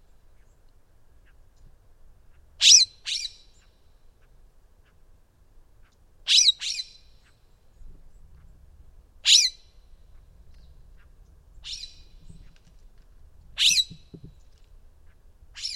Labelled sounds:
Woodhouse's Scrub Jay (Aphelocoma woodhouseii)
- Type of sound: call